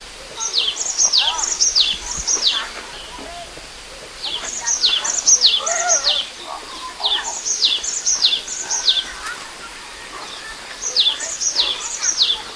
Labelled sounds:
Cinereous Tit (Parus cinereus)
- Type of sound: call, song
- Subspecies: cinereus
- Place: Apui, Alor, Indonesia
- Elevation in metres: 1100
- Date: 2014-10-10 09:00